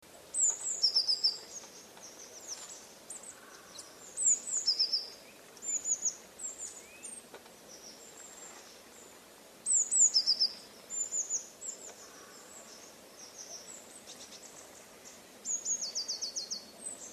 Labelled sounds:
Eurasian Blue Tit (Cyanistes caeruleus)
- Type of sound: song
- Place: Heiligenberg (Heidelberg), Karlsruhe, Baden-Württemberg, Germany
- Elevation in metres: 440
- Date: 2019-02-15 10:44